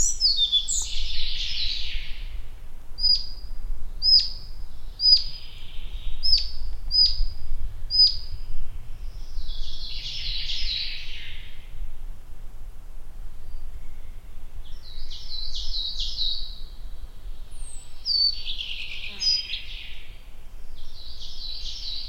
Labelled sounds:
Collared Flycatcher (Ficedula albicollis)